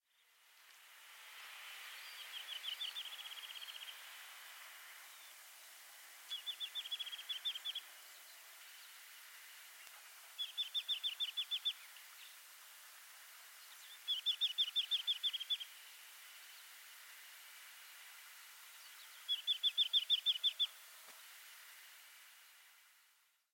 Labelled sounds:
Reed Parrotbill (Calamornis heudei)
- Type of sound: song
- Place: Nanpu sea wall, Tangshan, Hebei, China
- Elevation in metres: 0
- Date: 2013-05-03 07:00